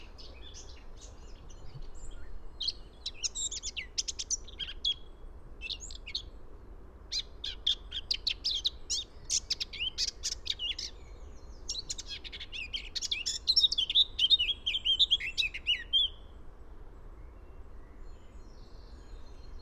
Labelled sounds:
Eurasian Blackcap (Sylvia atricapilla)
- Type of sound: song
- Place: Midleton, Cork, County Cork, Ireland
- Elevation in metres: 20
- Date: 2022-04-13 17:00